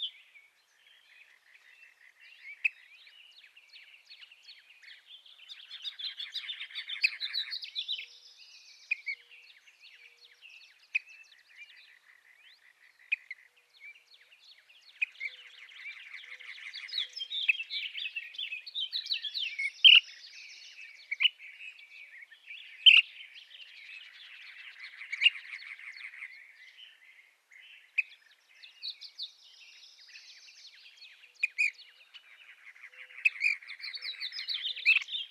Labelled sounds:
Ash-throated Flycatcher (Myiarchus cinerascens)
- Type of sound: call